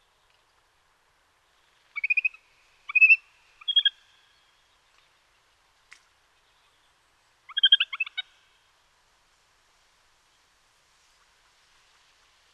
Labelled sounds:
Little Grebe (Tachybaptus ruficollis)
- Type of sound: alarm call